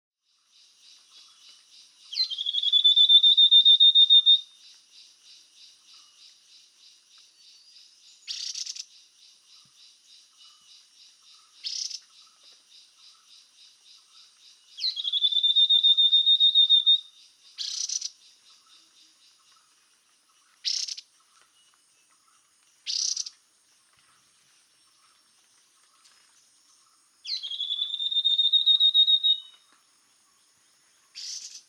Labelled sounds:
Grey-throated Babbler (Stachyris nigriceps)
- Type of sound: call, song
- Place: Telecom loop. Fraser's Hill (Bukit Fraser), Pahang, Malaysia
- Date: 2014-05-25 08:00